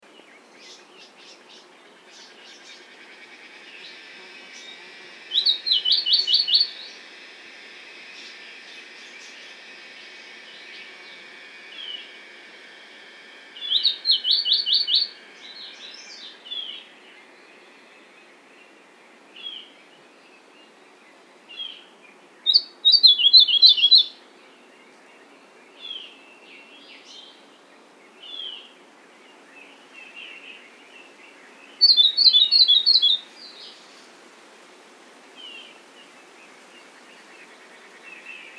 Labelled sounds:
White-spectacled Warbler (Phylloscopus intermedius)
- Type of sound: song
- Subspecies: zosterops
- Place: Laojunshan NP, Yibin, Sichuan, China
- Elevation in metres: 1450
- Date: 2013-05-22 07:05